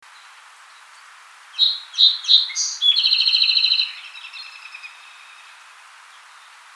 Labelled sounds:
Song Sparrow (Melospiza melodia)
- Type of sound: song
- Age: adult
- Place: 2310 North Wygant Street, North Portland, Multnomah County, Oregon, United States
- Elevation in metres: 60
- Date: 2019-04-13 08:50